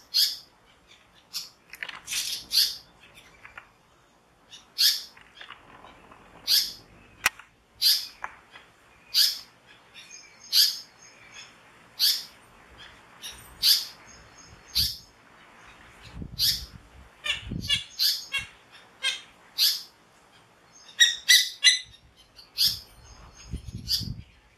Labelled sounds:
Indian Paradise Flycatcher (Terpsiphone paradisi)
- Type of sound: alarm call